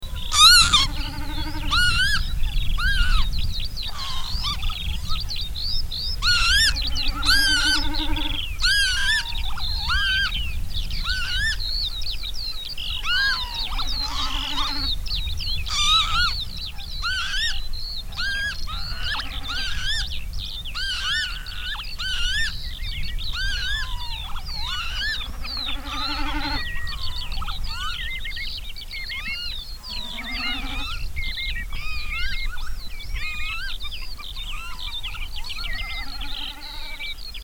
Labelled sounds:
Common Snipe (Gallinago gallinago)
- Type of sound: drumming
- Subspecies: gallinago
- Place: Bayankhongor, Mongolia
- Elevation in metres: 1300
- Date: 2017-05-29 07:02